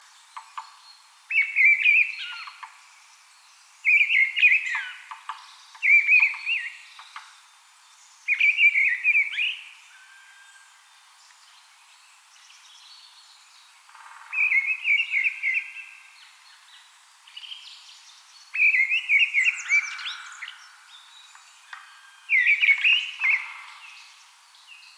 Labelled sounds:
Mistle Thrush (Turdus viscivorus)
- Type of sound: song
- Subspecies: viscivorus
- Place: Corcelles-Cormondrèche, Boudry, Canton of Neuchâtel, Switzerland
- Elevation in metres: 700
- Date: 2014-03-09 11:30